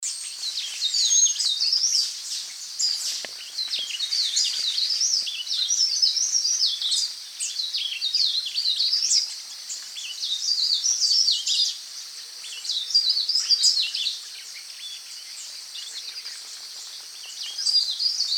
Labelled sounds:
Negros Leaf Warbler (Phylloscopus nigrorum)
- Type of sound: song
- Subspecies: mindanensis
- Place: New Bataan, Compostela Valley, Davao Region, Philippines
- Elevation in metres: 1100
- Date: 2020-02-15 08:12